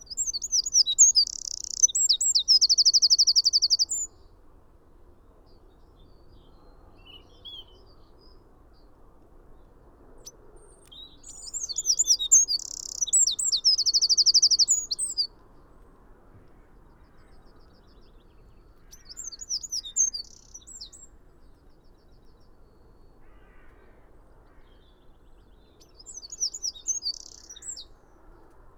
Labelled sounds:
Eurasian Wren (Troglodytes troglodytes)
- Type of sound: song